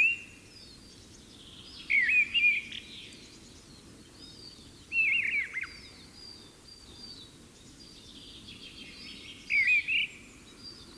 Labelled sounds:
Mistle Thrush (Turdus viscivorus)
- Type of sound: song